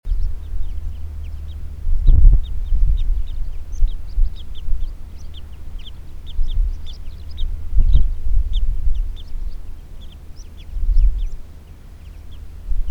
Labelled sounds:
Parrot Crossbill (Loxia pytyopsittacus)
- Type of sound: flight call
- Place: Busör, Halland County, Sweden
- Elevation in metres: 10
- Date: 2018-09-18 09:00
- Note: Migrating south and flew very close to me as it passed by